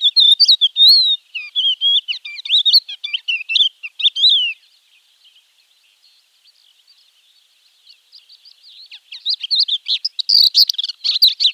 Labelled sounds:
Thekla's Lark (Galerida theklae)